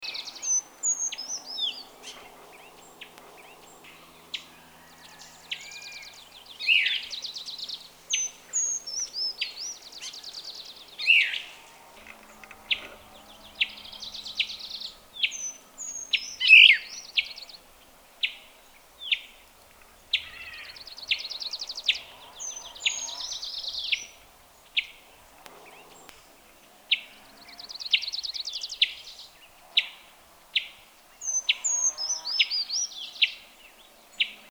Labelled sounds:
Brown Creeper (Certhia americana)
- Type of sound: song
- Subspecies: alticola
- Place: Reserva de la Chara Pinta (Tufted Jay Preserve), Sinaloa, Mexico
- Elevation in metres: 2200
- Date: 2015-04-14 08:07